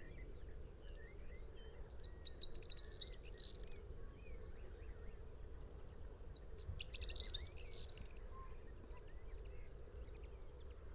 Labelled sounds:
Corn Bunting (Emberiza calandra)
- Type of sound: song